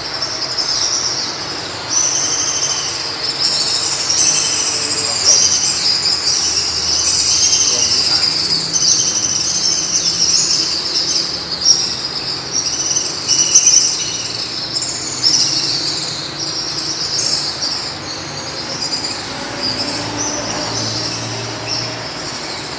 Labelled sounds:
House Swift (Apus nipalensis)
- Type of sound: flight call